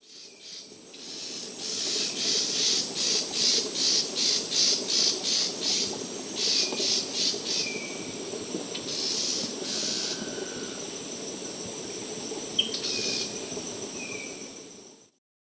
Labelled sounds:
Riverside Wren (Cantorchilus semibadius)
- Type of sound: alarm call
- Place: Las Esquinas Rainforest Lodge, Puntarenas, Costa Rica
- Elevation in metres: 260
- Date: 2017-09-20 9:30
- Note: Possible nest, birds were scared off by us so they called loud. Classic habitat with little creek, hence the need to filter the noise as much as possible to rid of water noise